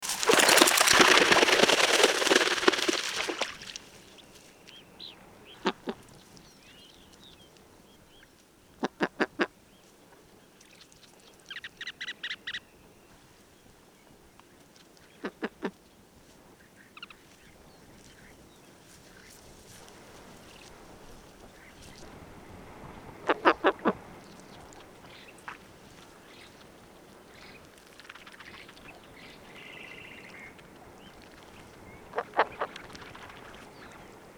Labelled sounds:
King Eider (Somateria spectabilis)
- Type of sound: call
- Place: Freshwater Lake, Barrow, North Slope Borough, Alaska, United States
- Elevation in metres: 10
- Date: 2014-06-28 14:00
- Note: flushing sounds and alarm calls from a female bird flushed off a nest on a patch of dry tundra adjacent to a small pool